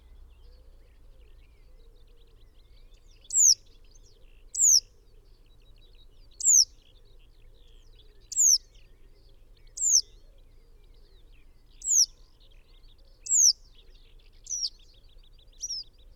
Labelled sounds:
Western Yellow Wagtail (Motacilla flava)